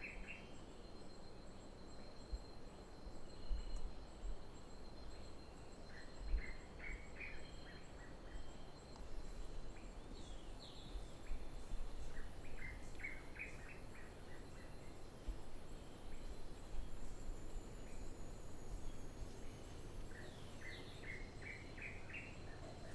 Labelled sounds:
Black Antbird (Cercomacroides serva)
- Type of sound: song